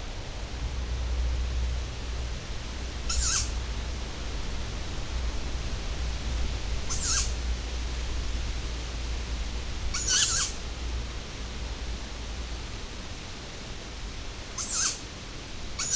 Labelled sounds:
Tawny Owl (Strix aluco)
- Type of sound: begging call